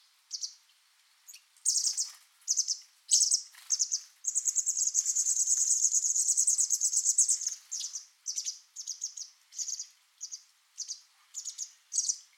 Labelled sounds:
White Wagtail (Motacilla alba)
- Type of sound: begging call, call
- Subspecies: yarrellii
- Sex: male
- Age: juvenile
- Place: Underhill Farm, Peak National Park, Staffordshire, England, United Kingdom
- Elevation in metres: 340
- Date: 2017-07-20 14:30
- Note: begging from nestlings in nest